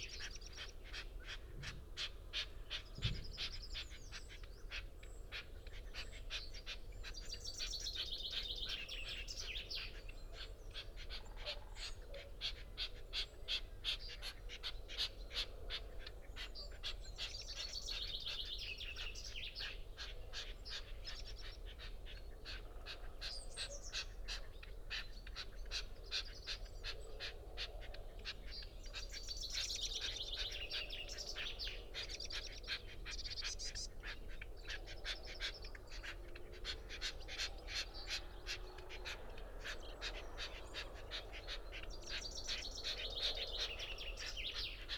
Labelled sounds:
Red-legged Partridge (Alectoris rufa)
- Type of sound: call